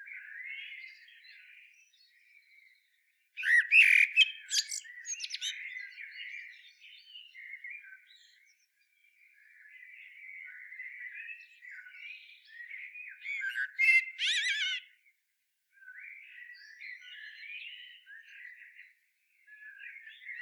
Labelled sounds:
Common Blackbird (Turdus merula)
- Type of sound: song